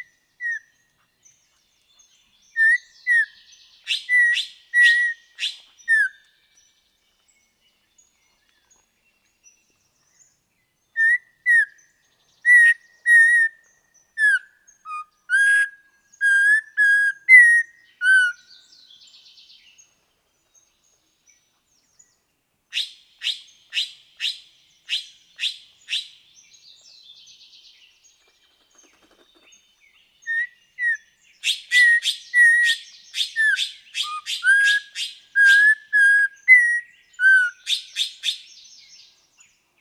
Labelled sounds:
Audubon's Oriole (Icterus graduacauda)
- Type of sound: song